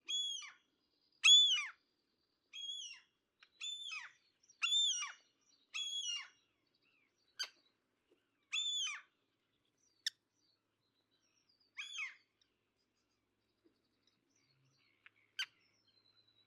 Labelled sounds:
Common Tern (Sterna hirundo)
- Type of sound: alarm call
- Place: Hjälstaviken, Enköping, Sweden
- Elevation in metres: 0
- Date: 2021-06-05 23:07
- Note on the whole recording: Birds on nest. Recorded with Telinga parabola. Noice filter used